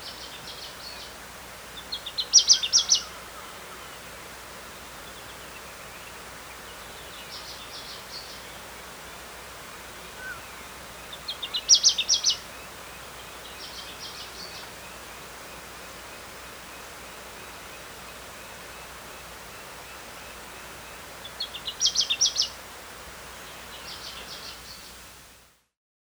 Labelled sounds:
Papuan Scrubwren (Aethomyias papuensis)
- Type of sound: song